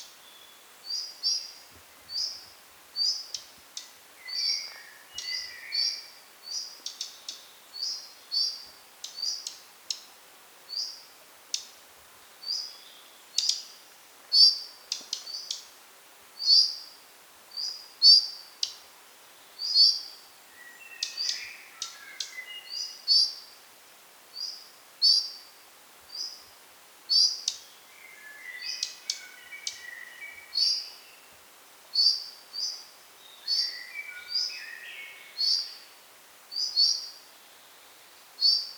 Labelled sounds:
Semicollared Flycatcher (Ficedula semitorquata)